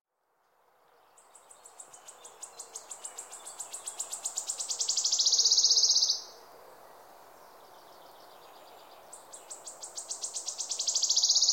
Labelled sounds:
Wood Warbler (Phylloscopus sibilatrix)
- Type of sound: song
- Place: Forest Heath District (near Brandon), Suffolk, England, United Kingdom
- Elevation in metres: 10
- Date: 2017-06-02 08:00